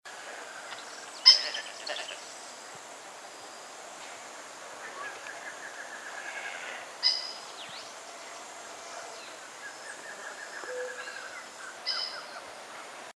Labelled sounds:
Little Cuckoo (Coccycua minuta)
- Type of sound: call
- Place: Rio Itaueiras, Estreito, Maranhão, Brazil
- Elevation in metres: 150
- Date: 2004-05-06 9:56